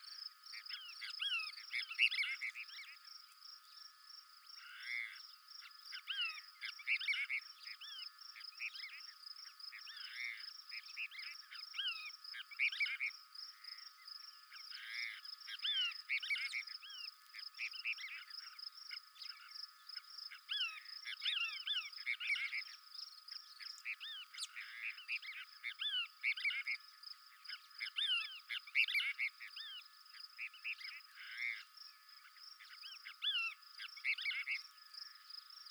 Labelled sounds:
Cassin's Kingbird (Tyrannus vociferans)